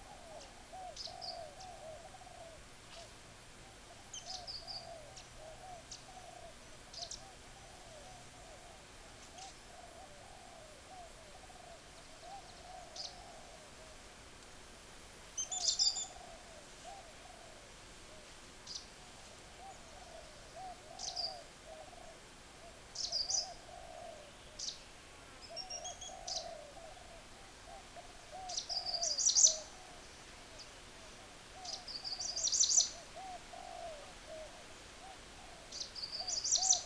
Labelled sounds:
Grey-breasted Prinia (Prinia hodgsonii)